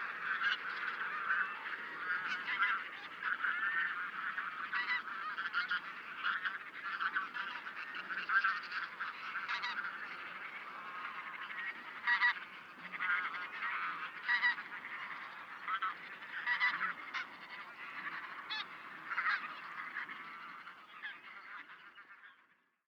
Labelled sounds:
Taiga Bean Goose (Anser fabalis)
- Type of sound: flight call